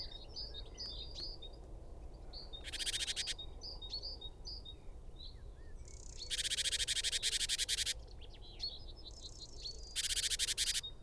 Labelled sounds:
Great Tit (Parus major)
- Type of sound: call
- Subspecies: newtoni
- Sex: female
- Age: adult
- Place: Ryedale District, (near West Heslerton), North Yorkshire, England, United Kingdom
- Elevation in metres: 160
- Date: 2021-04-23 07:53
- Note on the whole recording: Great tit call ... dpa 4060s in parabolic to MixPre3 ... not edited ... background noise ... female with nesting material